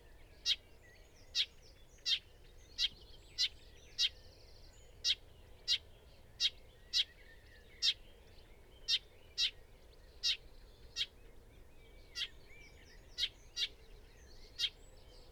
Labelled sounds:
Eurasian Tree Sparrow (Passer montanus)